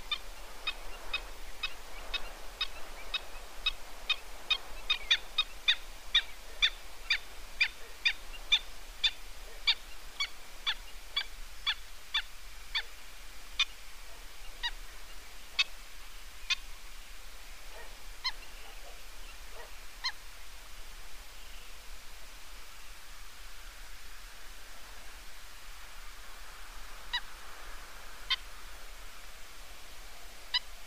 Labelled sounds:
Black-winged Stilt (Himantopus himantopus)
- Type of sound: call